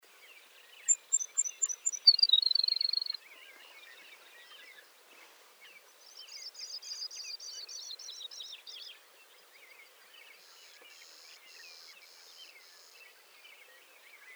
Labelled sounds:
Baird's Sparrow (Centronyx bairdii)
- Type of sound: song
- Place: Old Post No. 43 (near Fir Mountain), Division No. 3, Saskatchewan, Canada
- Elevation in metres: 850
- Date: 2014-06-08 05:19
- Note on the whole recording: Individual No 3 recorded today, 1st recording of it